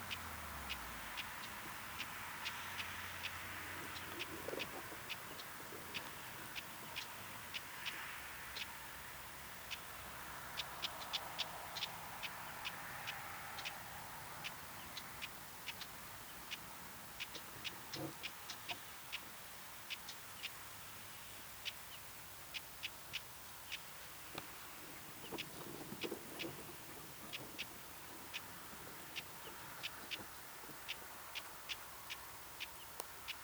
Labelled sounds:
Booted Warbler (Iduna caligata)